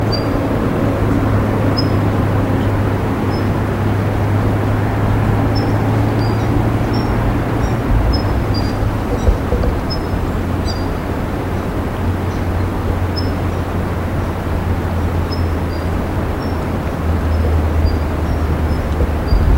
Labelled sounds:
Friendly Fantail (Rhipidura albolimbata)
- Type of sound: call
- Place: Tembagapura, Freeport, Papua, Indonesia
- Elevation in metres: 2400
- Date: 1997-02-05 08:10